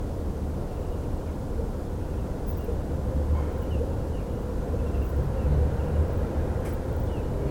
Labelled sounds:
Ruddy Turnstone (Arenaria interpres)
- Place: Ferrol (cerca de Narón), A Coruña, Galicia, Spain
- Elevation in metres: 10
- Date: 2021-09-18 00:30